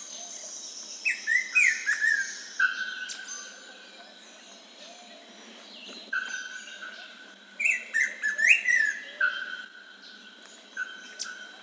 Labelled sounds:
Black-throated Grosbeak (Saltator fuliginosus)
- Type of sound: song